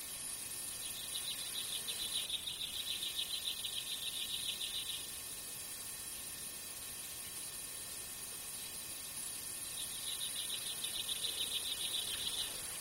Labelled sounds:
Black-eared Shrike-babbler (Pteruthius melanotis)
- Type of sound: song
- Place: Fraser's Hill, Pahang, Malaysia
- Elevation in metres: 1200
- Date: 2015-03-16 08:00